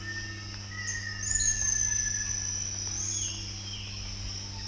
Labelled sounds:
Golden-crowned Spadebill (Platyrinchus coronatus)
- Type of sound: song
- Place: Cocha Cashu Biological Station, Manu National Park, Peru
- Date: 2001-09-11
- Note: single song. Habitat: Evergreen lowland forest, Flood plain forest. Ref: CC7A110